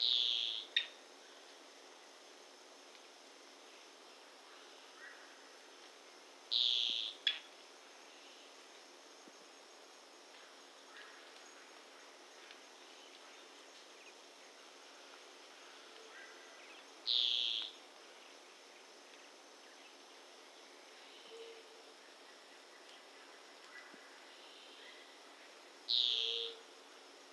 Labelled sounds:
White-crowned Manakin (Pseudopipra pipra)
- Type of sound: song